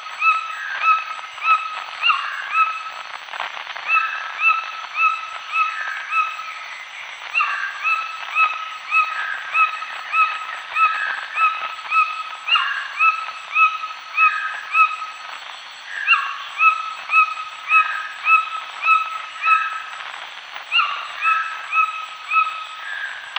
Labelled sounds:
White-throated Toucan (Ramphastos tucanus)
- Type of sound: song